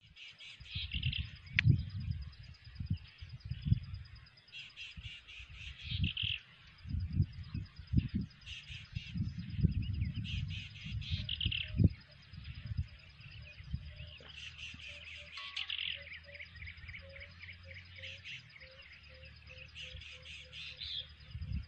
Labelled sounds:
Rattling Cisticola (Cisticola chiniana)
- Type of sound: call
- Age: adult
- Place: Mandegee farm, oloitoktok, Kenya
- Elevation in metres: 1500
- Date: 2020-12-22 8:45